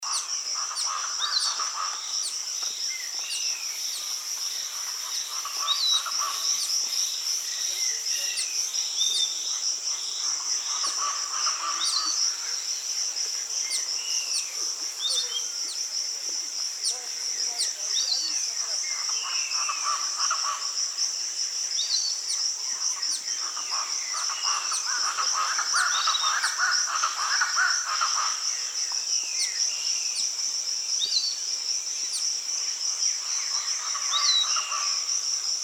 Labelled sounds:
Long-billed Starthroat (Heliomaster longirostris)
- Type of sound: call
- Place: Oceania, Madre de Dios, Peru
- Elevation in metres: 300
- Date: 2011-11-15 07:30
- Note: Natural calls from a bird perched about 5-7m up in dead tops of trees in second growth edge. Also performing aerial foraging of small flies